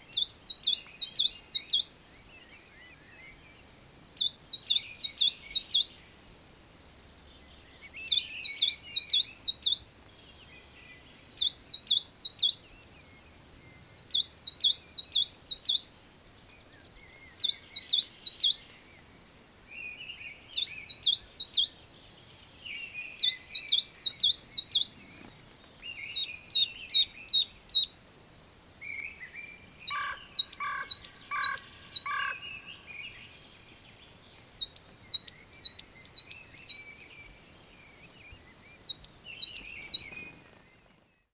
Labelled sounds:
Coal Tit (Periparus ater)
- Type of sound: song